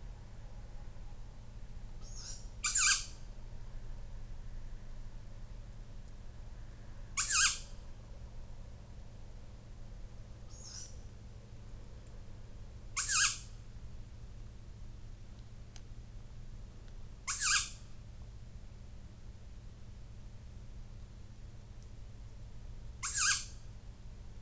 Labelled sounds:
Tawny Owl (Strix aluco)
- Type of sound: call